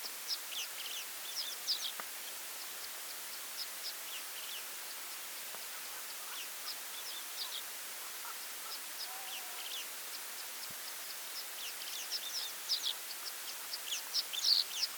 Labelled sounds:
Blyth's Pipit (Anthus godlewskii)
- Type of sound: song